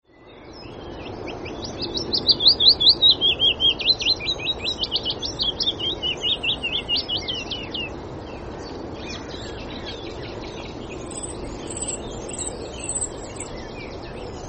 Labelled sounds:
Willow Warbler (Phylloscopus trochilus)
- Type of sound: call, song
- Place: Walthamstow Marshes SSSI, United Kingdom
- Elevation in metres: 10
- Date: 2021-04-08 07:30